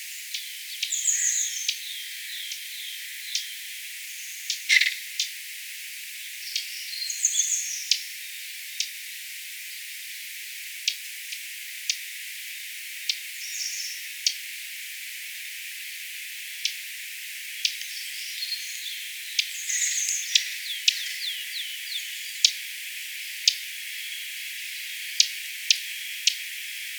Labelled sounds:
Dusky Warbler (Phylloscopus fuscatus)
- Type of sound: call
- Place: Rechka Mishiha village at Baikal Ringing Station, Tankhoy, Irkutsk, Russian Federation
- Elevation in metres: 461
- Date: 2018-05-26 07:36